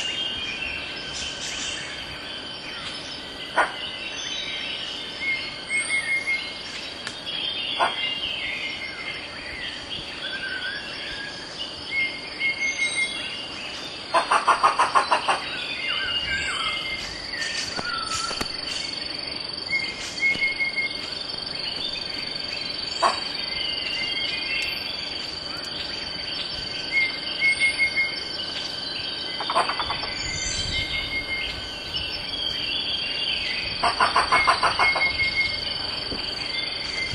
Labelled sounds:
Hainan Peacock-Pheasant (Polyplectron katsumatae)
- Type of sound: song